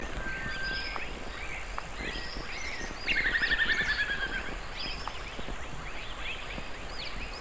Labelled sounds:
Black-banded Woodcreeper (Dendrocolaptes picumnus)
- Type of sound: song
- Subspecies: picumnus
- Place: Samariapo road, Amazonas, Venezuela
- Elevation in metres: 100
- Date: 1997-03-28 06:00